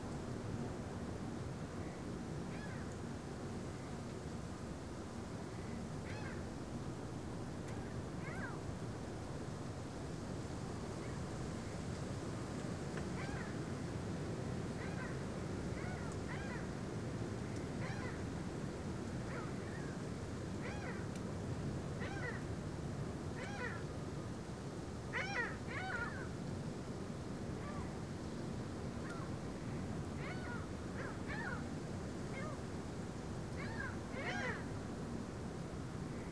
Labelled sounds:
Mediterranean Gull (Ichthyaetus melanocephalus)
- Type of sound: call, flight call, nocturnal flight call
- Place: Arrondissement de la Rochelle (near Saint-Xandre), Charente-Maritime, Nouvelle-Aquitaine, France
- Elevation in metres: 20
- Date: 2024-02-29 23:44